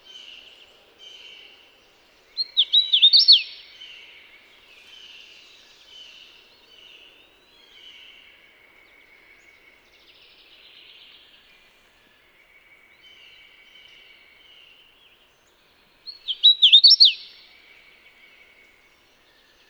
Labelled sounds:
Hooded Warbler (Setophaga citrina)
- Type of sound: song